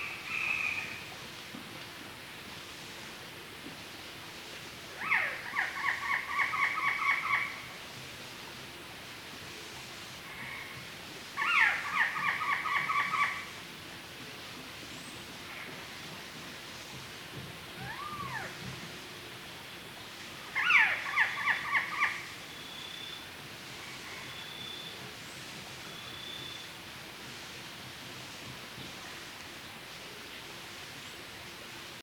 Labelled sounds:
White-tipped Quetzal (Pharomachrus fulgidus)
- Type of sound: call